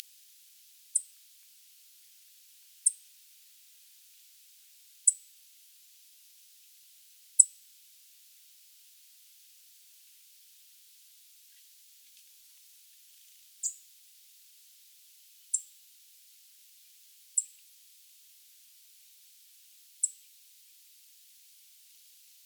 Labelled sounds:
Orange-crowned Warbler (Leiothlypis celata)
- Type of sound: call
- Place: Parque las maravillas, Ciudad de México, Mexico
- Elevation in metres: 3000
- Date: 2020-10-17 07:00
- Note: Mic parabólico MA1Len 13" en Tascam DR40X